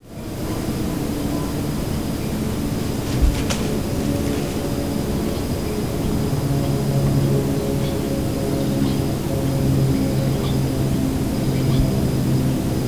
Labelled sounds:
King Vulture (Sarcoramphus papa)
- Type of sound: wing sounds
- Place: Floresta Estadual Edmundo Navarro de Andrade (FEENA), Rio Claro, São Paulo, Brazil
- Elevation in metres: 650
- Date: 2019-07-02 10:30
- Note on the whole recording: In this recording there are two moments with the wings flapping, at 3 sec and 2min10sec, being the second clearest